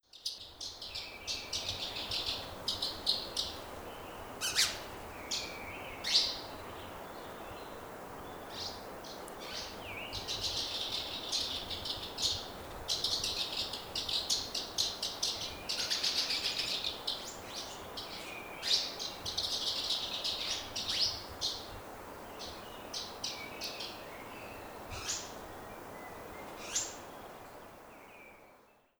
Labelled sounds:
Eurasian Crag Martin (Ptyonoprogne rupestris)
- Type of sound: call
- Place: Macchia da Sole, TE, Italy
- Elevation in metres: 850
- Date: 2019-04-21 10:30
- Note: Three pairs flying in and out from a tunnel with arcades